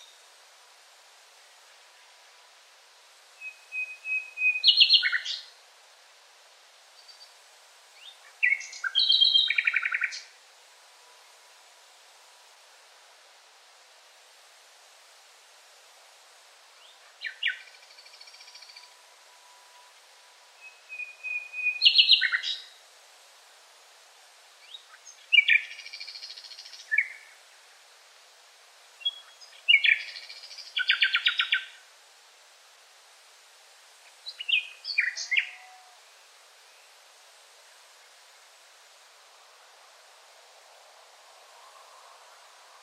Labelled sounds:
Common Nightingale (Luscinia megarhynchos)
- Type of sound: song